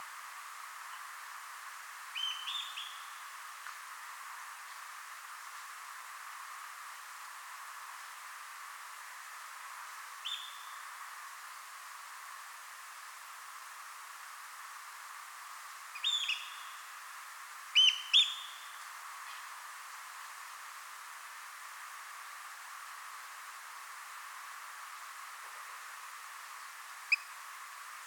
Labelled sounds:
Eurasian Oystercatcher (Haematopus ostralegus)
- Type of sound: flight call
- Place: Maarn, Utrechtse Heuvelrug, Utrecht, Netherlands
- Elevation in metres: 10
- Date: 2018-08-02 22:30
- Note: recorder runs all night to record passing migrants